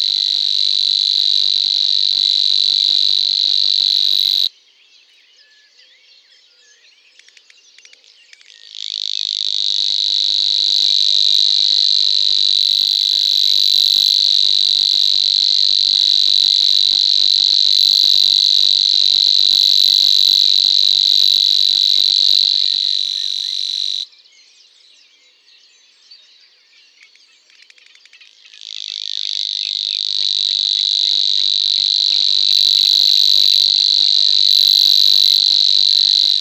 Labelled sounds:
Savi's Warbler (Locustella luscinioides)